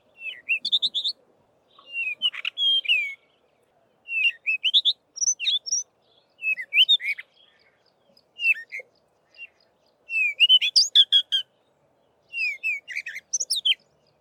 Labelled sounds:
Cape Robin-Chat (Cossypha caffra)
- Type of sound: imitation, song
- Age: adult
- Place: 12 Willeton Road (near Makhanda), Western District, Eastern Cape, South Africa
- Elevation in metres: 600
- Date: 2022-09-16 04:30
- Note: Cape Robin-chat singing in trees in a suburban garden. All 11 seconds it does mimicry of the alarm call of a Southern Boubou